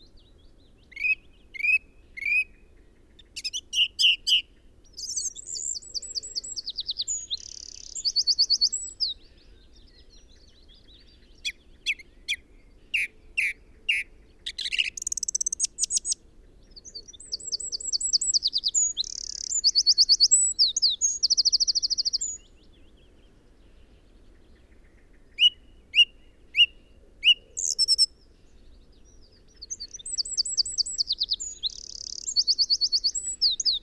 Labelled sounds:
Song Thrush (Turdus philomelos)
- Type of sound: song